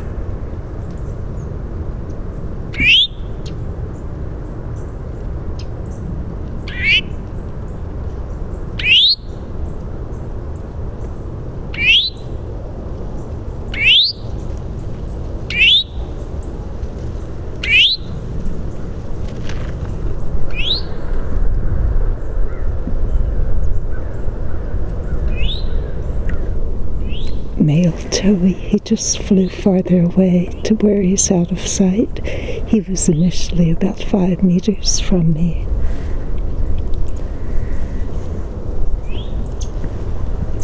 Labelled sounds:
Eastern Towhee (Pipilo erythrophthalmus)
- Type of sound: call